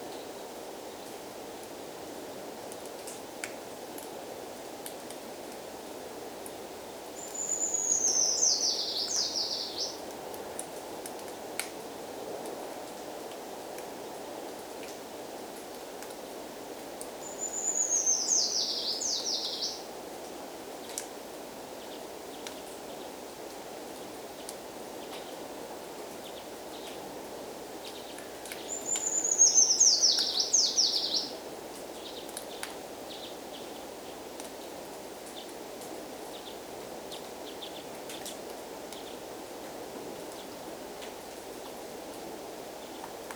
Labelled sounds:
Eurasian Treecreeper (Certhia familiaris)
- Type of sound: song